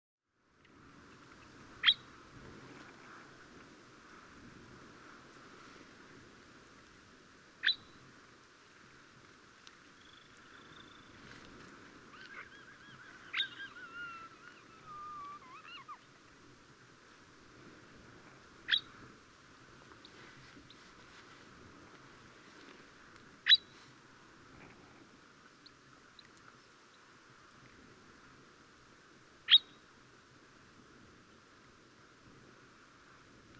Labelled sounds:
Ornate Tinamou (Nothoprocta ornata)
- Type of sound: call
- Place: Mountains east of Yavi, Jujuy, Argentina
- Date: 2013-10-17 09:00
- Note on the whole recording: ID certainty 80%. Also: Call of Vicuña